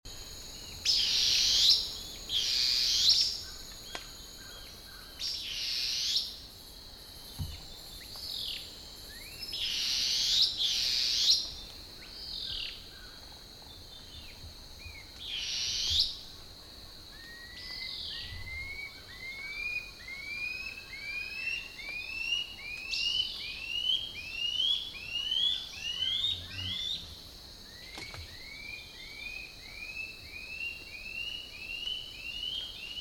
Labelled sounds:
Common Scale-backed Antbird (Willisornis poecilinotus)